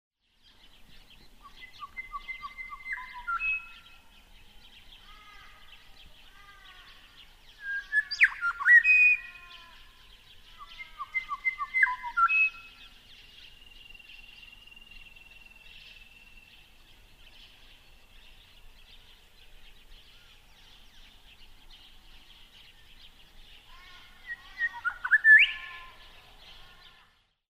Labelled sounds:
Grey Shrikethrush (Colluricincla harmonica)
- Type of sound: song
- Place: Old Calder Highway, Hattah, Victoria, Australia
- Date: 2023-10-19 07:00